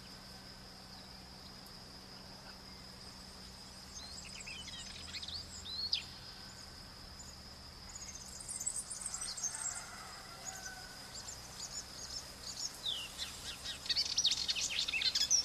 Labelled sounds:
Melodious Warbler (Hippolais polyglotta)
- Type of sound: song